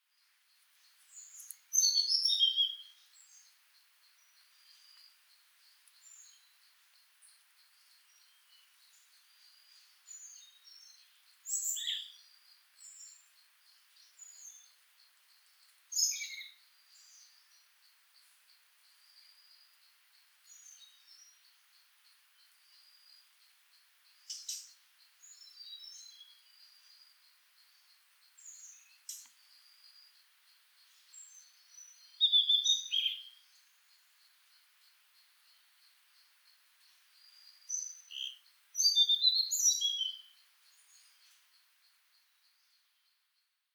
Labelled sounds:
Hainan Blue Flycatcher (Cyornis hainanus)
- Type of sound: song
- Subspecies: hainanus
- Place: Phou Phanang (SW slope), Vientiane Prefecture, Laos
- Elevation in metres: 300
- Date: 2021-10-24 07:45
- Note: Different from XC683221, not seen but assumed to be this species (comments welcome)